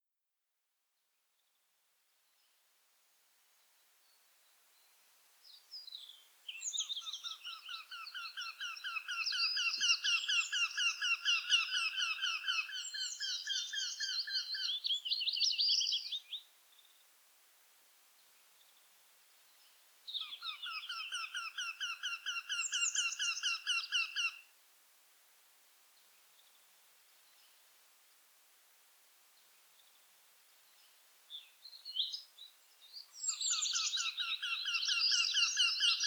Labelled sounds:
Eurasian Wryneck (Jynx torquilla)
- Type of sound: duet, song
- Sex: female, male
- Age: adult
- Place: Planken Wambuis, Netherlands
- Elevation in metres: 30
- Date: 2021-05-11 11:05